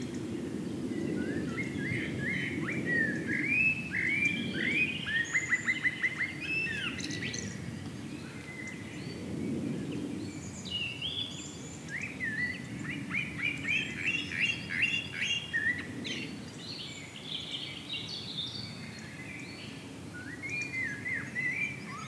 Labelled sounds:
Common Blackbird (Turdus merula)